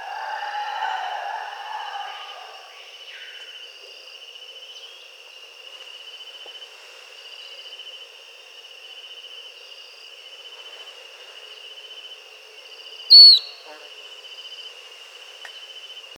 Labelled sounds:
Rufous Casiornis (Casiornis rufus)
- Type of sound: call